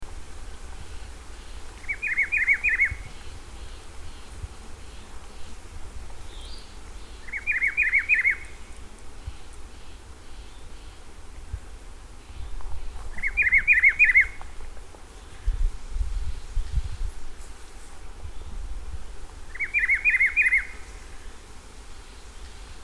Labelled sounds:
Rufous-browed Peppershrike (Cyclarhis gujanensis)
- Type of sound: song
- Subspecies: ochrocephala
- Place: Forestal Belga (Cruce Caballero), San Pedro, Misiones, Argentina
- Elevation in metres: 420
- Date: 2019-10-11 10:00
- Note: BLL515-64 "AVES ARGENTINAS/AOP Inventario Fauna"